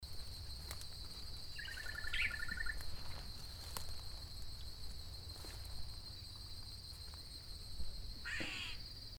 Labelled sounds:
Solitary Cacique (Cacicus solitarius)
- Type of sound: song
- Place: Establecimiento Los Picazos, Tres Marias, Formosa, Argentina
- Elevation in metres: 60
- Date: 2011-08-07 07:00